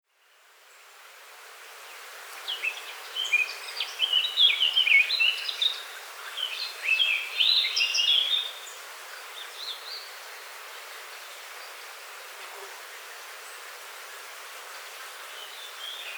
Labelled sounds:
Eurasian Blackcap (Sylvia atricapilla)
- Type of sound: song
- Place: Walheim, Baden-Württemberg, Germany
- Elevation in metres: 220
- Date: 2014-07-04